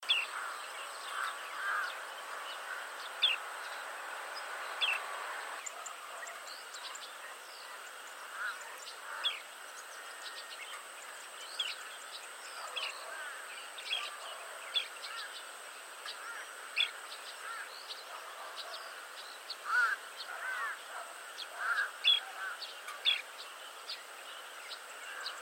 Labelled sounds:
Long-toed Stint (Calidris subminuta)
- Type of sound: call
- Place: Kin, Okinawa, Japan
- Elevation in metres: 10
- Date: 2014-08-30 07:00
- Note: calls from small flock